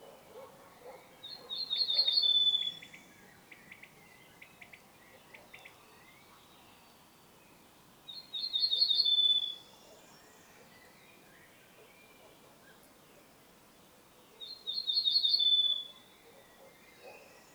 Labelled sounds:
Ortolan Bunting (Emberiza hortulana)
- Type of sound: song
- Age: adult
- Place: Gmina Rydzyna (near Kąkolewo), Leszno County, Greater Poland Voivodeship, Poland
- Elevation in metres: 110
- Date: 2023-05-28 20:55
- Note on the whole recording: Edge of coniferous forest adjacent to farmland. Territorial bird singing from an oak. No edit. Very likely the same bird as on XC819191